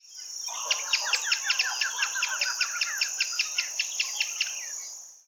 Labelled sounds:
Pearly-vented Tody-Tyrant (Hemitriccus margaritaceiventer)
- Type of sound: call, dawn song
- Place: Parque Nacional de Ilha Grande, São Jorge do Patrocínio, Paraná., Brazil
- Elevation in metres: 380
- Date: 2021-05-18 07:30